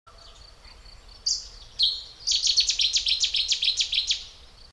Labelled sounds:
Cetti's Warbler (Cettia cetti)
- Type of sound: song
- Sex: male
- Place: arroyo algarbe, hinojos, huelva, andalucía, Spain
- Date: 2017-03-30
- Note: Grabado en el zarzal de un arroyo que atraviesa un pinar